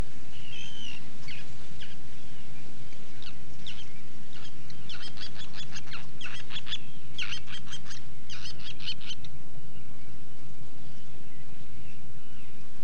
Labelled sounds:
Roseate Tern (Sterna dougallii)
- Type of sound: nocturnal flight call
- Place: Carne, Wexford, County Wexford, Ireland
- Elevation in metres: 0
- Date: 2022-07-13 02:30